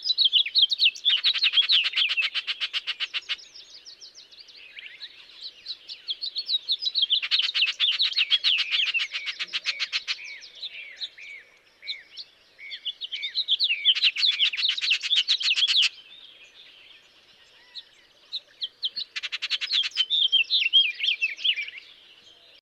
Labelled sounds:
Bullock's Oriole (Icterus bullockii)